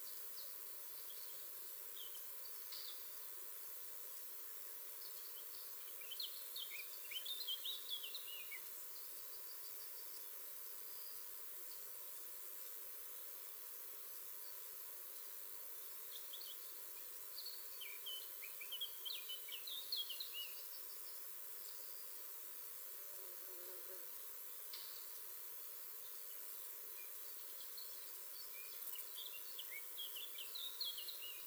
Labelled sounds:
Eurasian Blackcap (Sylvia atricapilla)
- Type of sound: song